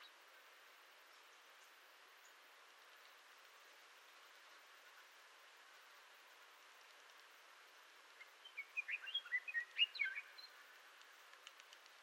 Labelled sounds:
Scott's Oriole (Icterus parisorum)
- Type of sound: subsong